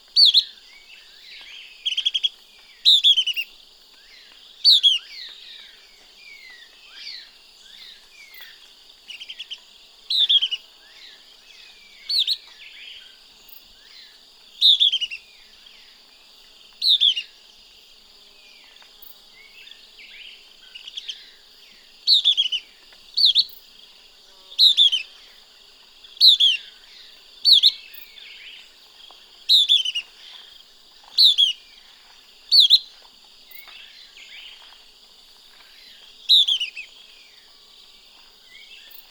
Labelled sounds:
Grey-breasted Flycatcher (Lathrotriccus griseipectus)
- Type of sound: dawn song